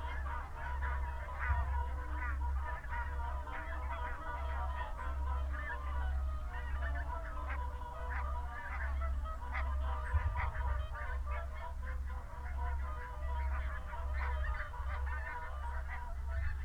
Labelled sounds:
Barnacle Goose (Branta leucopsis)